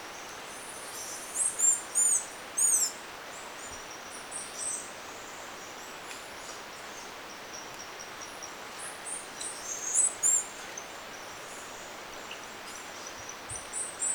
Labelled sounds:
Glistening-green Tanager (Chlorochrysa phoenicotis)
- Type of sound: song